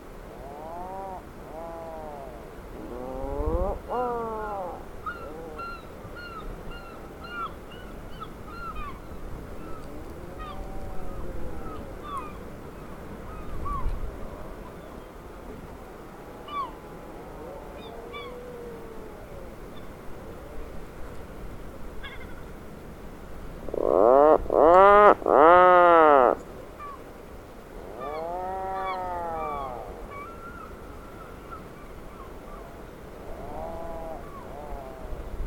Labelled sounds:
Atlantic Puffin (Fratercula arctica)
- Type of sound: call